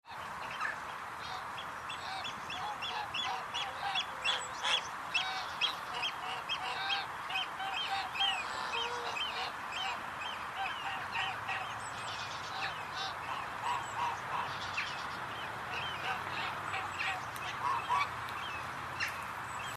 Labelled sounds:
Eurasian Oystercatcher (Haematopus ostralegus)
- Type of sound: flight call
- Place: Genneper Parken, Eindhoven, Noord-Brabant, Netherlands
- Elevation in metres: 20
- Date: 2019-04-19 16:34